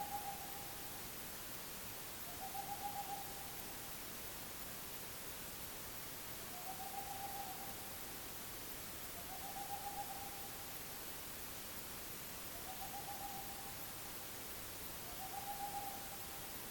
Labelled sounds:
Boreal Owl (Aegolius funereus)